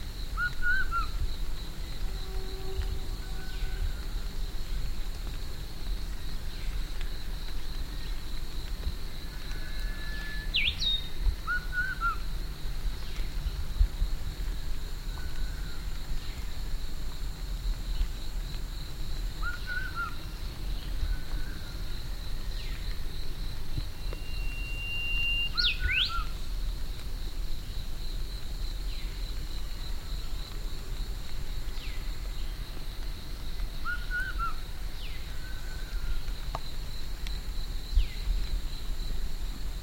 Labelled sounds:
Streak-breasted Scimitar Babbler (Pomatorhinus ruficollis)
- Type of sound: song